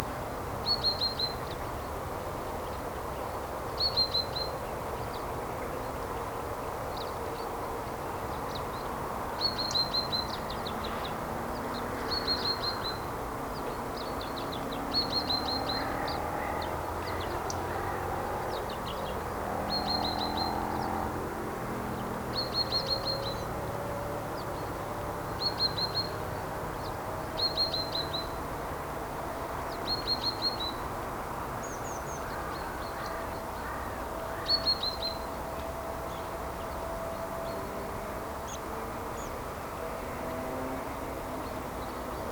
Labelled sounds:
Tawny Pipit (Anthus campestris)
- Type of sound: flight call
- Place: Davron, Yvelines, Île-de-France, France
- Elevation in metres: 110
- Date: 2021-09-06 08:30
- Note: Bird in migration